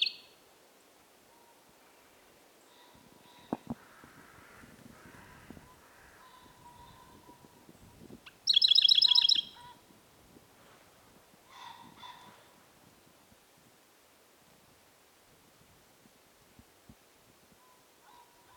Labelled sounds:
Radde's Warbler (Phylloscopus schwarzi)
- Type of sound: song